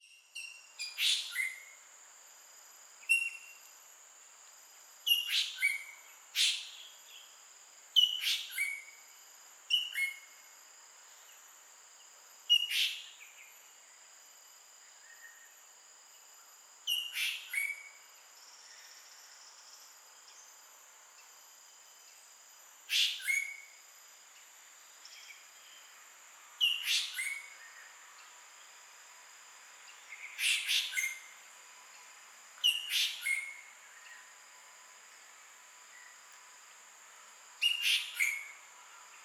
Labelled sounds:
Crow-billed Drongo (Dicrurus annectens)
- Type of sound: call, subsong
- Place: BirdLife International (Asia) Office, Singapore
- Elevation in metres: 10
- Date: 2022-02-11 14:00